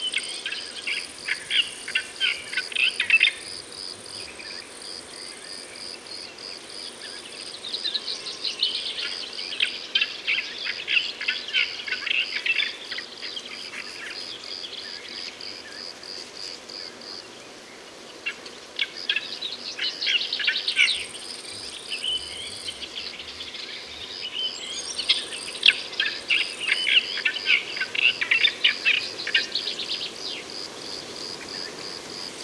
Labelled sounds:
Olive-tree Warbler (Hippolais olivetorum)
- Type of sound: song